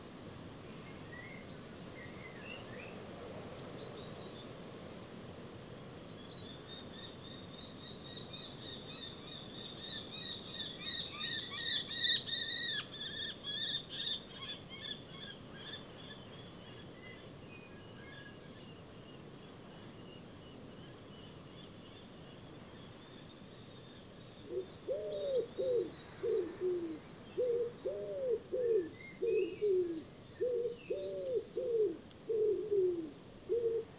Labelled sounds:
Common Kestrel (Falco tinnunculus)
- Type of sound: flight call
- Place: Ireland, Offaly, County Offaly
- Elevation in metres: 110
- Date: 2020-06-04 14:00